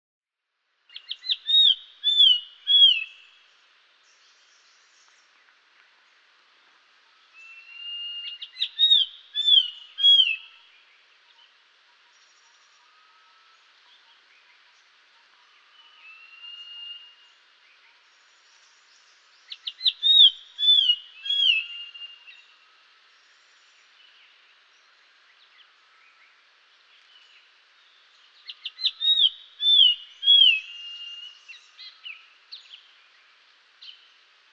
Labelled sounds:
Black-winged Cuckooshrike (Lalage melaschistos)
- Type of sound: song
- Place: Eagle Nest, Lama camp area, Arrunachal Pradesh, India
- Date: 2018-03-30 09:00